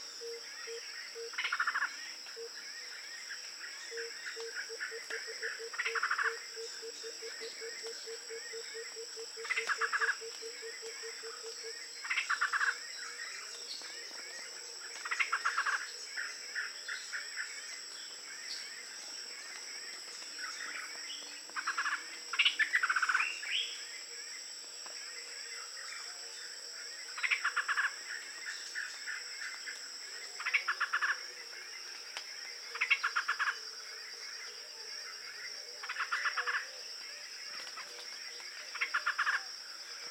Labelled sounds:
Little Greenbul (Eurillas virens)
- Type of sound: song
- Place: Abrafo Forest, Ghana
- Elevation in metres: 170
- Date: 2023-01-01 07:00